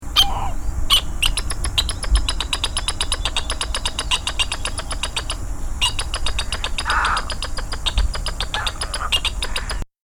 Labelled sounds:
Northern Jacana (Jacana spinosa)
- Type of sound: call
- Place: Am Mexico Minatitlan, refineria de SAnta Alejandrina, Veracruz, Mexico
- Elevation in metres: 10
- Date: 2011-09-04 9:30